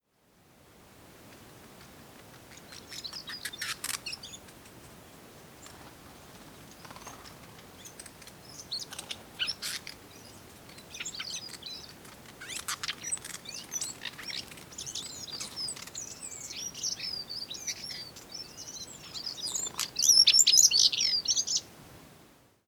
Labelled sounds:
Eurasian Siskin (Spinus spinus)
- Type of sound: call
- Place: Tanoeiro, Castro Marim, Faro, Portugal
- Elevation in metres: 80
- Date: 2020-02-17 18:21
- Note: Recorder left to record in the garden. Recorder: Zoom H1n. Windscreen: Zoom WSU-1 Editing: Audacity (High-pass filter 250Hz/6dB, normalized to -3dB)